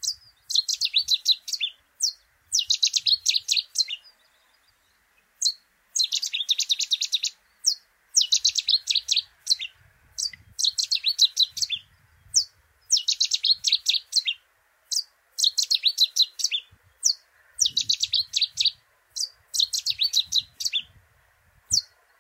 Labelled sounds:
Cetti's Warbler (Cettia cetti)
- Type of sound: song